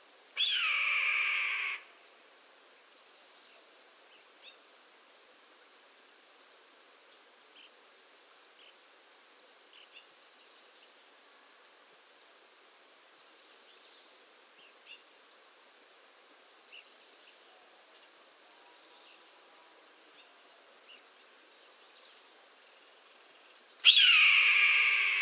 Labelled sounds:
Red-tailed Hawk (Buteo jamaicensis)
- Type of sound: call